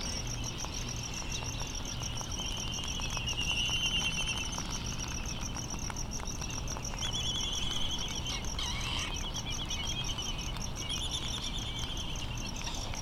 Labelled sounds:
Laysan Albatross (Phoebastria immutabilis)